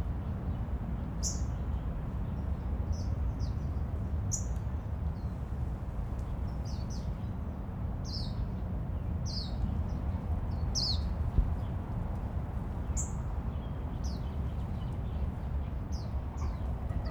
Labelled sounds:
Arctic Warbler (Phylloscopus borealis)
- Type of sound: call